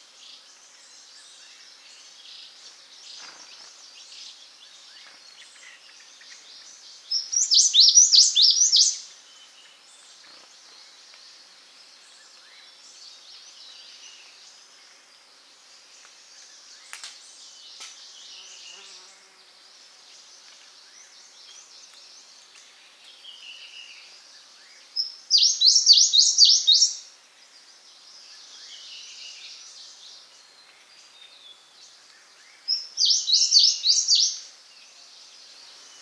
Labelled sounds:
Blyth's Leaf Warbler (Phylloscopus reguloides)
- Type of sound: song